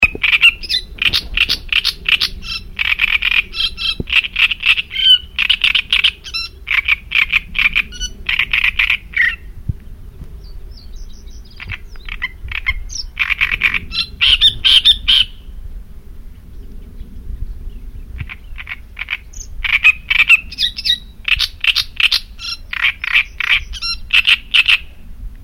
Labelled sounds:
Great Reed Warbler (Acrocephalus arundinaceus)
- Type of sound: song
- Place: Sarród, Sopron–Fertődi, Gyõr-Moson-Sopron, Hungary
- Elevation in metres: 110
- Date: 2015-06-03 13:00